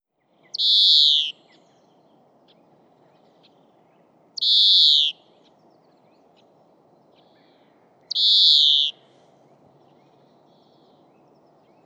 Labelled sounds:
European Greenfinch (Chloris chloris)
- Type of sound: song
- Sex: male
- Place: Baggböle, Umeå, Västerbottens län, Sweden
- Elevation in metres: 10
- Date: 2021-03-22 07:00